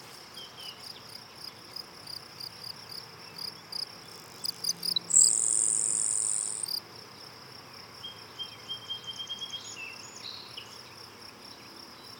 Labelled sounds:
Grasshopper Sparrow (Ammodramus savannarum)
- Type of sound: song, cricketts
- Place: Milford Town (near Amherst), Hillsborough County, New Hampshire, United States
- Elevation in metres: 70
- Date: 2021-06-06 09:30